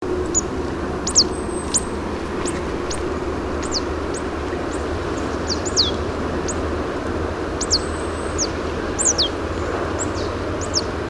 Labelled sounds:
Marsh Tit (Poecile palustris)
- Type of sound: call
- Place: Switzerland Aarberg BE, Switzerland
- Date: 2007-02-22